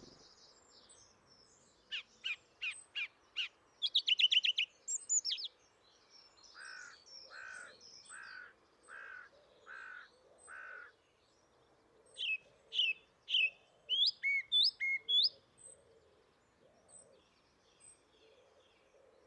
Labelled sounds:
Song Thrush (Turdus philomelos)